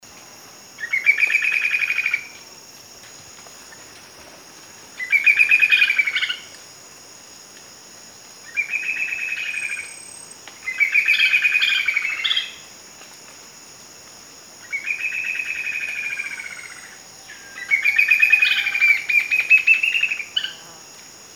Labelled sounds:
Dusky Antbird (Cercomacroides tyrannina)
- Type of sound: call, song
- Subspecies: saturatior
- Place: Estrada do Portão, Parque Nacional do Viruá, Caracaraí, Roraima, Brazil
- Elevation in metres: 90
- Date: 2009-08-28 16:30